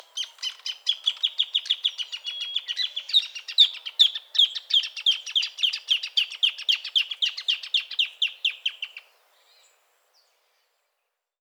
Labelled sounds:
Chestnut-backed Thornbird (Phacellodomus dorsalis)
- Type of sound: song
- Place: Utco District (near Celendín), Celendín Province, Cajamarca, Peru
- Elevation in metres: 2000
- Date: 2023-12-03 16:00